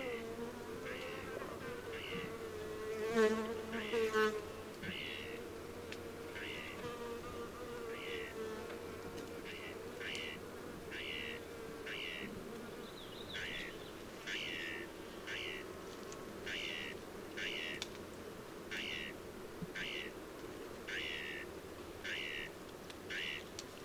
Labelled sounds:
Hooded Grosbeak (Hesperiphona abeillei)
- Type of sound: begging call